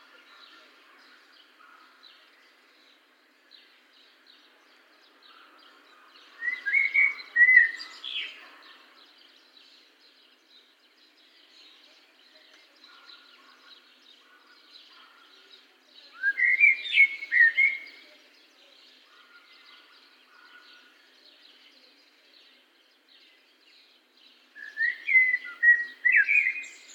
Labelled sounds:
Common Blackbird (Turdus merula)